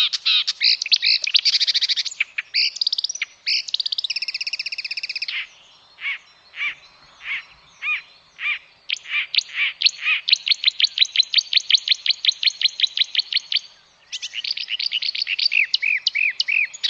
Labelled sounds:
Marsh Warbler (Acrocephalus palustris)
- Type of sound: song